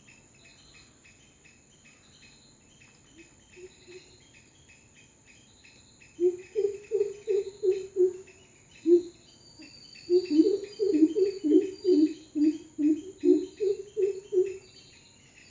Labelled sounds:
Greater Coucal (Centropus sinensis)